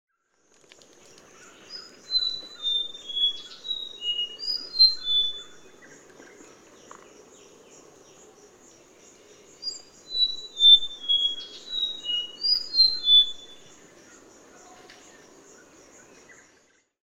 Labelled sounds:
Brown-throated Wattle-eye (Platysteira cyanea)
- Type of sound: song
- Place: Kombo East, West Coast Region, Gambia
- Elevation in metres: 20
- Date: 2018-06-26 09:00